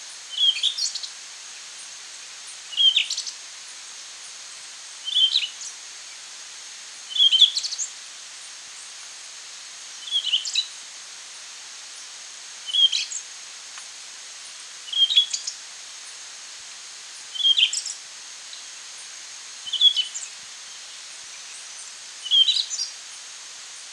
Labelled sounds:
Chiguanco Thrush (Turdus chiguanco)
- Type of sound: alarm call, song
- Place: Siberia near Comarapa, Santa Cruz, Bolivia
- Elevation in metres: 2300
- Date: 1992-01-08 06:40
- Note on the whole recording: Bird not seen, but presumably this species. Early morning song. With Sjoerd Mayer. See full trip report